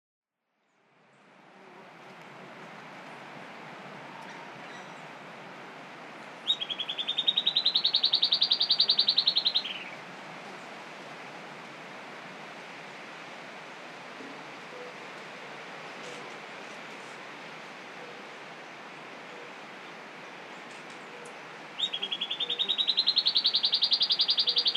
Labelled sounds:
Silvered Antbird (Sclateria naevia)
- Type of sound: song
- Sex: female, male
- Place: Sinop, Mato Grosso, Brazil
- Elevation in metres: 360
- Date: 2016-08-01 09:30